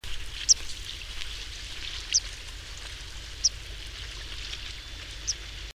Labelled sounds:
Grey Wagtail (Motacilla cinerea)
- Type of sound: flight call
- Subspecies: cinerea
- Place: Hel, Puck County, Pomeranian Voivodeship, Poland
- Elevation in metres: 0
- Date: 2014-10-11 16:00